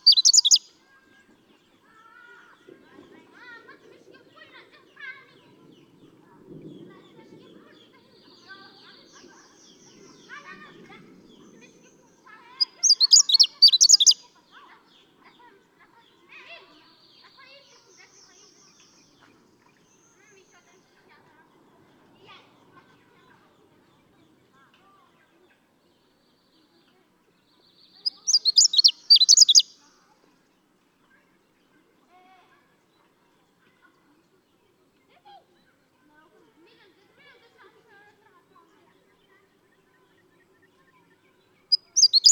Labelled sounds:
Souimanga Sunbird (Cinnyris sovimanga)
- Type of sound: song